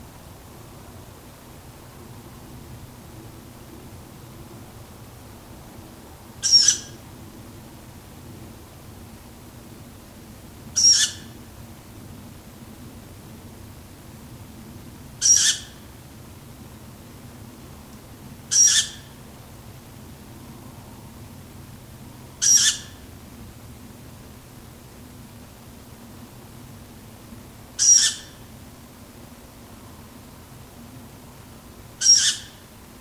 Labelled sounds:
Tawny Owl (Strix aluco)
- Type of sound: begging call